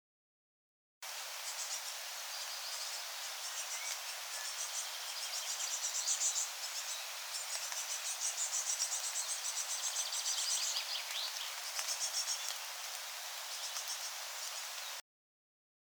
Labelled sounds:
Great Tit (Parus major)
- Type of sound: call
- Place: Gmina Nowa Ruda (near Sokolec), Powiat kłodzki, Dolnośląskie, Poland
- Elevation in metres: 650
- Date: 2020-06-14 07:30